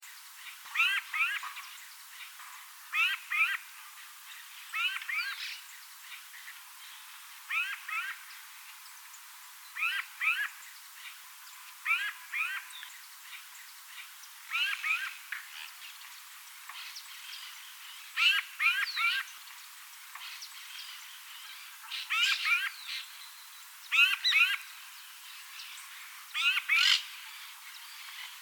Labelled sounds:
Rufous-bellied Thrush (Turdus rufiventris)
- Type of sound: call, dawn song
- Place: José de la Quintana, Santa María, Córdoba, Argentina
- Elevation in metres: 500
- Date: 2023-07-28 18:00